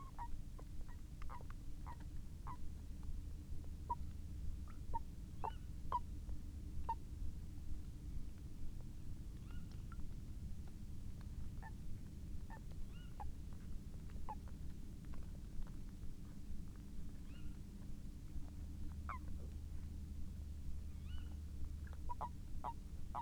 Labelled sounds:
Common Toad (Bufo bufo)
- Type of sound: advertisement call